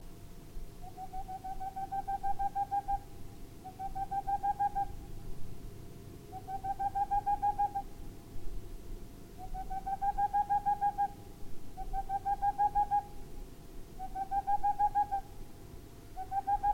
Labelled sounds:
Boreal Owl (Aegolius funereus)
- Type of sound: song
- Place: Straumsbukta, Norway
- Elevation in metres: 15
- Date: 2009-02-21 23:00
- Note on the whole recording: Zoom H4 and parabolic mic